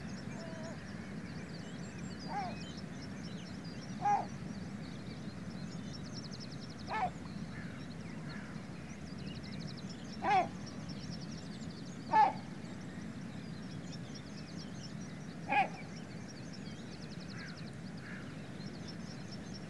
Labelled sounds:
Great Black-backed Gull (Larus marinus)
- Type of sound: flight call
- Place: Ballyvoge, Cork, County Cork, Ireland
- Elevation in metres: 50
- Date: 2022-05-21 08:00